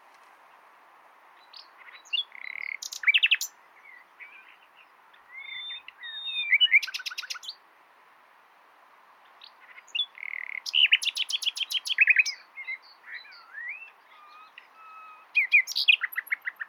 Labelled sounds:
Common Nightingale (Luscinia megarhynchos)
- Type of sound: song